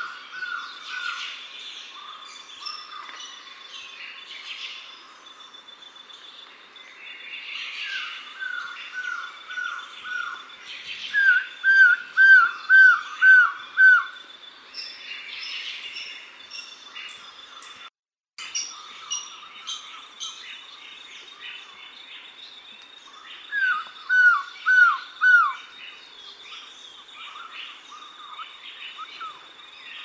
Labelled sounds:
Black-throated Trogon (Trogon rufus)
- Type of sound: song